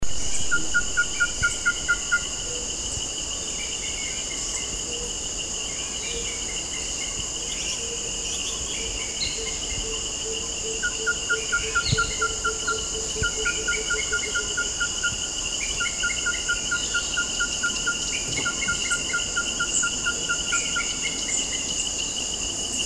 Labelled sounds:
Yellow-throated Tinkerbird (Pogoniulus subsulphureus)
- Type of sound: song
- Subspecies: chrysopygus
- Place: Kakum National Park, Ghana
- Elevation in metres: 100
- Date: 2010-03-03